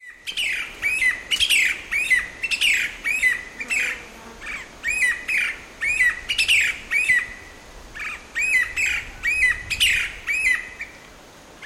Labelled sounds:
Black Nunbird (Monasa atra)
- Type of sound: song
- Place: Rio Grande forest reserve, Bolívar, Venezuela
- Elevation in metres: 160
- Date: 2015-02-10 00:00